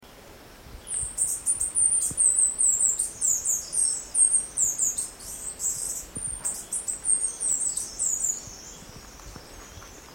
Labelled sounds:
Band-tailed Barbthroat (Threnetes ruckeri)
- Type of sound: call
- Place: Altos del Maria, Panama
- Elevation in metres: 1000
- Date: 2009-04-01 11:00